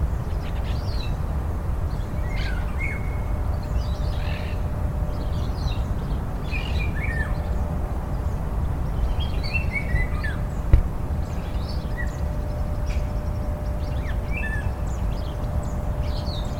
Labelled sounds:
Eurasian Golden Oriole (Oriolus oriolus)
- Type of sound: song